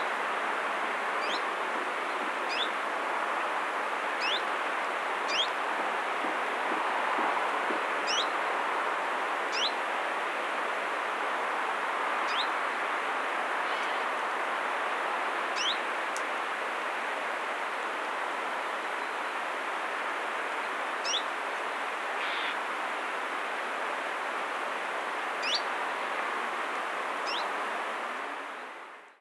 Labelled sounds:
Common Chiffchaff (Phylloscopus collybita)
- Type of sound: call